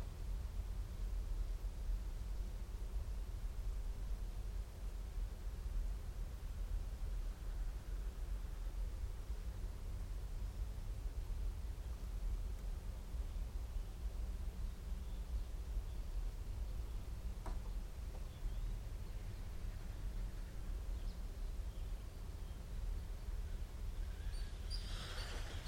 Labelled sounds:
Common Swift (Apus apus)
- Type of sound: song